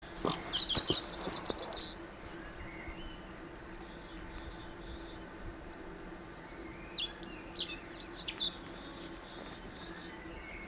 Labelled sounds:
Common Redstart (Phoenicurus phoenicurus)
- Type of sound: song
- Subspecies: samamisicus
- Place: Cəngəmiran, Lerik, Ardabil Province, Azerbaijan
- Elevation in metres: 1100
- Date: 2019-04-07 07:00